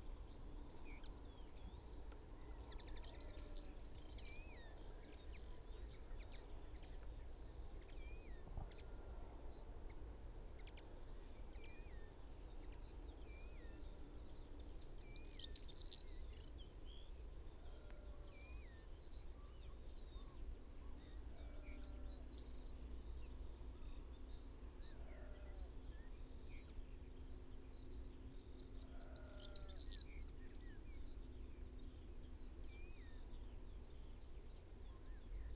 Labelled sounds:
Corn Bunting (Emberiza calandra)
- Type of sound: song